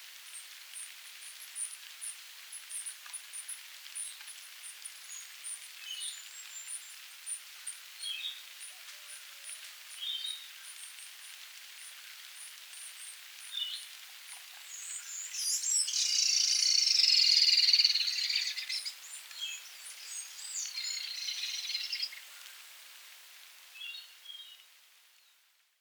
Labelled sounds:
Ochre-breasted Brushfinch (Atlapetes semirufus)